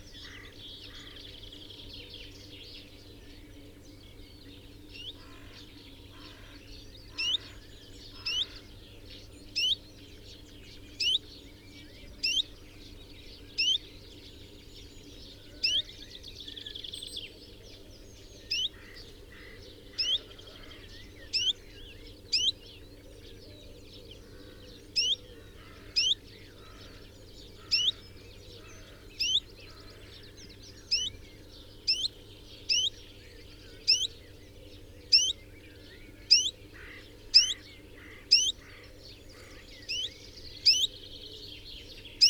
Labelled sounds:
Common Chiffchaff (Phylloscopus collybita)
- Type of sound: call